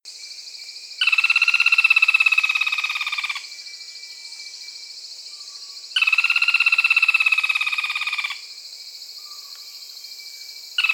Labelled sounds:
Olive-backed Foliage-gleaner (Automolus infuscatus)
- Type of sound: song
- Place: Reserva Natural Palmarí, Rio Javarí, AM, Brazil
- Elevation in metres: 80
- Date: 2018-08-25 09:00